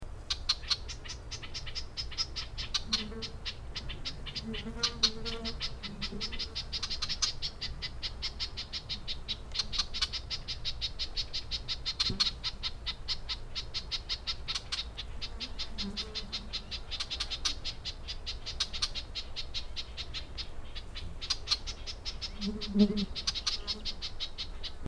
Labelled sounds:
Red-backed Shrike (Lanius collurio)
- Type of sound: alarm call
- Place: Poland Narew National Park, Podlaskie Voivodeship, Poland
- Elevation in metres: 110
- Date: 2012-07-10 14:30